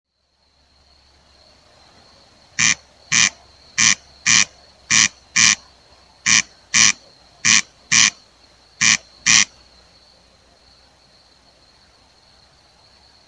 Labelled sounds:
Corn Crake (Crex crex)
- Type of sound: song
- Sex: male
- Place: Grebcha, Strelcha, Pazardzhik Province, Bulgaria
- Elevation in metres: 480
- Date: 2016-04-23 20:46